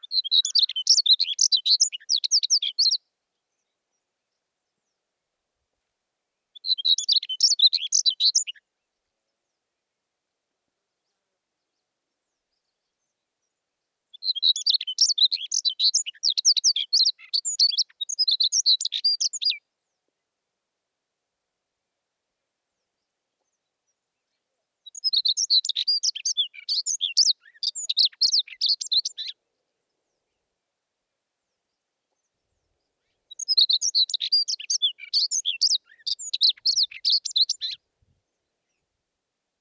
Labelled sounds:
Himalayan Rubythroat (Calliope pectoralis)
- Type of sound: song